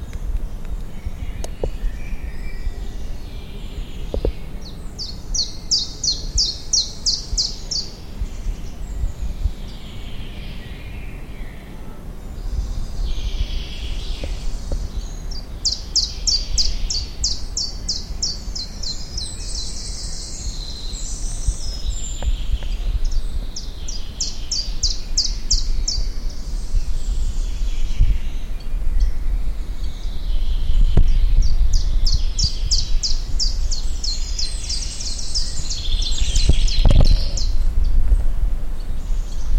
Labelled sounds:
Common Chiffchaff (Phylloscopus collybita)